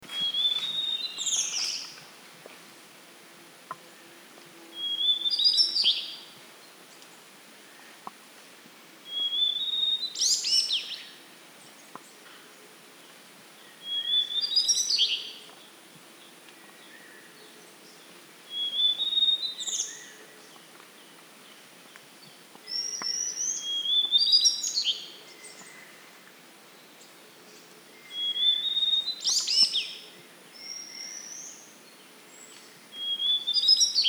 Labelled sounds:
Large Niltava (Niltava grandis)
- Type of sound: song
- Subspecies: grandis
- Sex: male
- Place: Eaglenest Wildlife Sanctuary, Arunachal Pradesh, India
- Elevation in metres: 1500
- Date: 2013-04-26 09:11